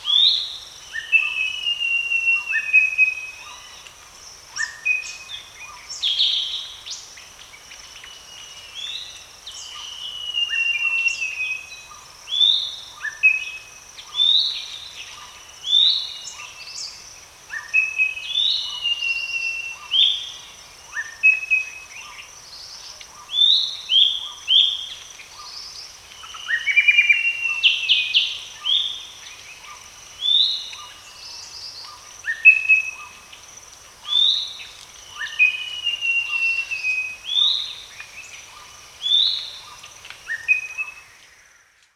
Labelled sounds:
Lesser Racket-tailed Drongo (Dicrurus remifer)
- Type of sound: song
- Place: Doi Pha Hom Pok National Park (near Pong Nam Ron), Fang District, Chiang Mai, Thailand
- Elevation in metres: 1600
- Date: 2016-03-03 08:30